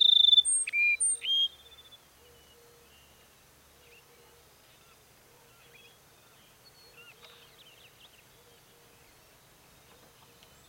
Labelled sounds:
Cassin's Sparrow (Peucaea cassinii)